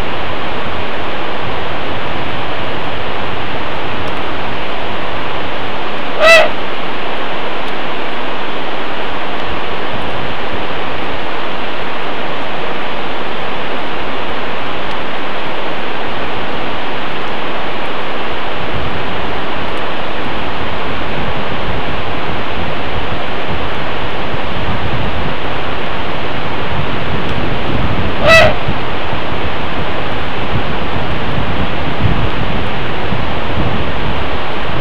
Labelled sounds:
Eurasian Eagle-Owl (Bubo bubo)
- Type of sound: call